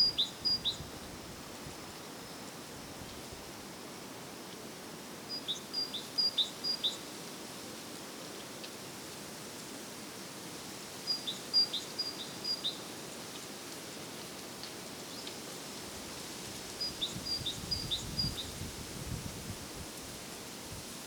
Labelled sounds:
Great Tit (Parus major)
- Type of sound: song